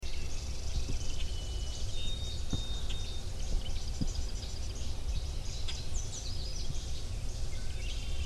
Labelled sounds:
Marsh Wren (Cistothorus palustris)
- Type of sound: call
- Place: Wood Buffalo (near Fort McMurray), Division No. 16, Alberta, Canada
- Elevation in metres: 260
- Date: 2013-06-01 04:00